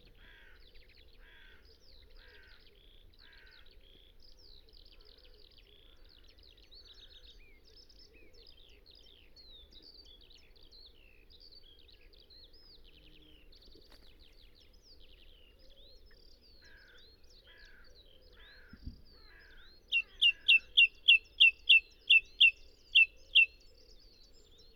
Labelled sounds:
Song Thrush (Turdus philomelos)
- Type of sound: song